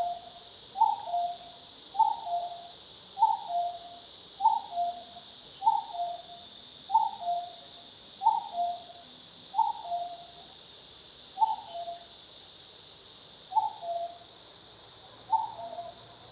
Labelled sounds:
Common Cuckoo (Cuculus canorus)
- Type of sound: song